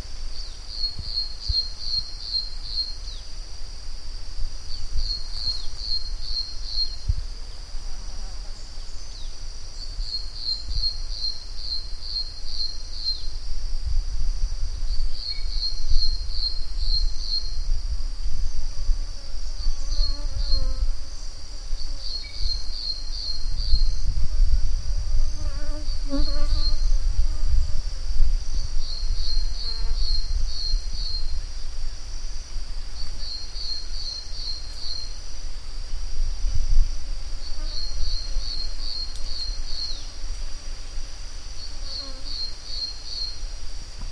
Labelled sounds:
Javan Bush Warbler (Locustella montis)
- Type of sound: song